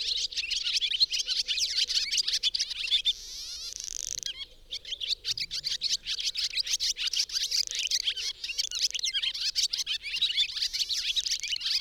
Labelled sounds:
Barn Swallow (Hirundo rustica)